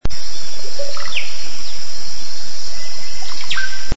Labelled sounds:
Russet-backed Oropendola (Psarocolius angustifrons)
- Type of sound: song
- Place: Guayzimi, Southern Oriente, Ecuador